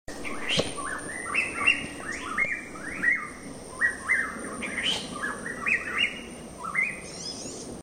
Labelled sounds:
Northern Variable Pitohui (Pitohui kirhocephalus)
- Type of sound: call
- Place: Nimbokrang, Jayapura, Papua, Indonesia
- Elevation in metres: 50
- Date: 2015-06-09 10:00
- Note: Common and vocal here, not sure which subspecies is here